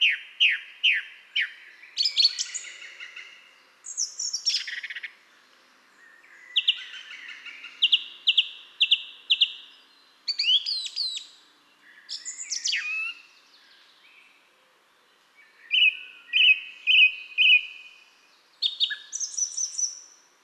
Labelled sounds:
Song Thrush (Turdus philomelos)
- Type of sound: song